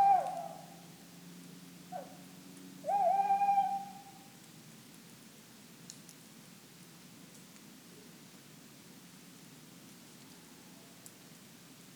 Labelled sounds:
Tawny Owl (Strix aluco)
- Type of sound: song